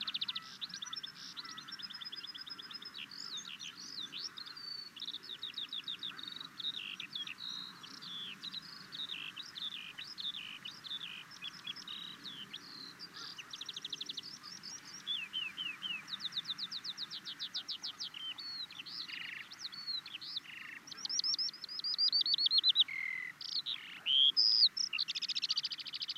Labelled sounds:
Eurasian Skylark (Alauda arvensis)
- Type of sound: song